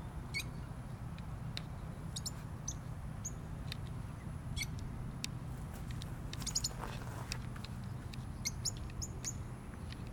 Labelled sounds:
Rosy-faced Lovebird (Agapornis roseicollis)
- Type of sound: call